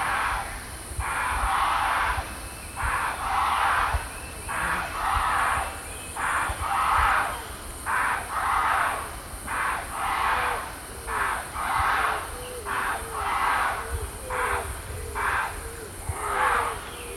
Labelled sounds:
Buff-headed Coucal (Centropus milo)
- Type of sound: call